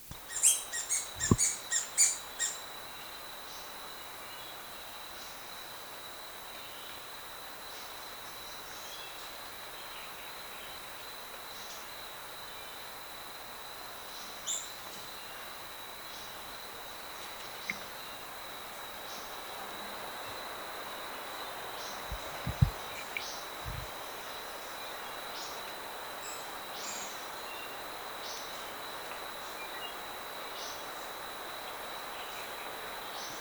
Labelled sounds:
Slaty-capped Flycatcher (Leptopogon superciliaris)
- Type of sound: call, song
- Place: Bremen-Cuchillas, Vereda Cruces, Filandia, Quindío, Colombia
- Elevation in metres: 1890
- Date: 2008-02-07 06:55